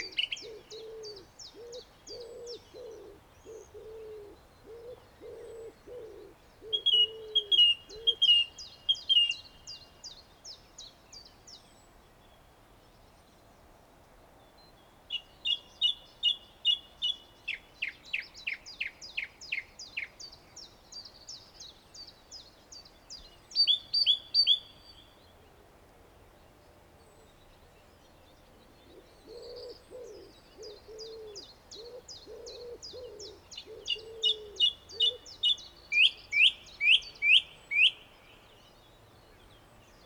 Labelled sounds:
Song Thrush (Turdus philomelos)
- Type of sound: song